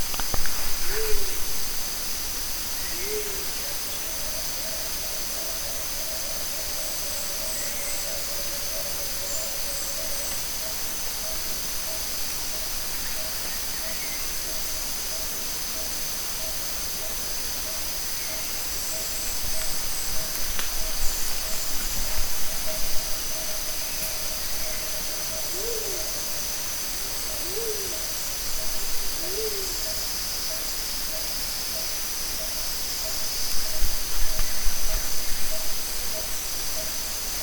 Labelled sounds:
Black-chinned Fruit Dove (Ptilinopus leclancheri)
- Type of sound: call
- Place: Nug As Alcoy Cebu, Philippines
- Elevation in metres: 200
- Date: 2019-05-24 07:00